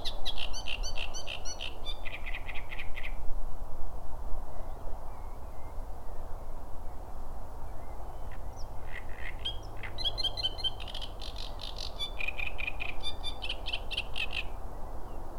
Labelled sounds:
Great Reed Warbler (Acrocephalus arundinaceus)
- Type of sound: song